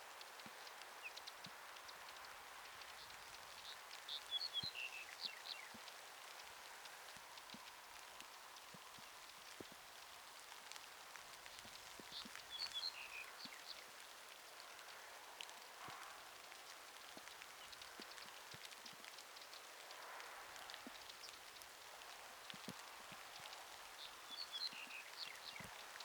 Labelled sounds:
Black-headed Bunting (Emberiza melanocephala)
- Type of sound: song